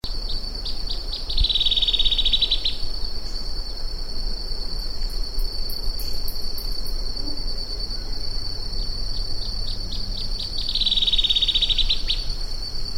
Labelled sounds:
Lesser Woodcreeper (Xiphorhynchus fuscus)
- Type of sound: song
- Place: Estação Ecológica Mata Preta, Abelardo Luz, Santa Catarina, Brazil
- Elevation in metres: 950
- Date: 2014-02-03 08:30